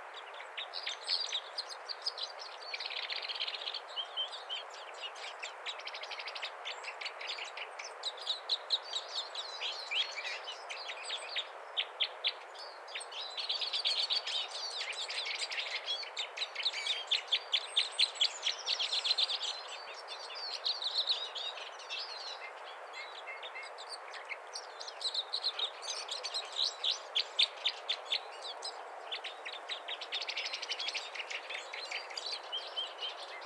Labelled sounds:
Two-barred Crossbill (Loxia leucoptera)
- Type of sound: song